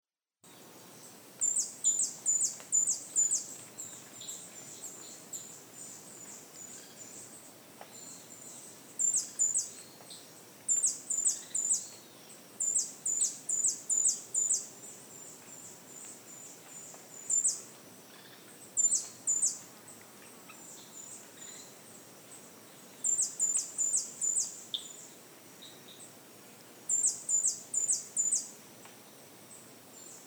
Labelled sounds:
White-chinned Sapphire (Chlorestes cyanus)
- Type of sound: song
- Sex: male
- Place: Ubatuba, SP. Folha Seca, Brazil
- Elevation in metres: 10
- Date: 2010-12-28 06:30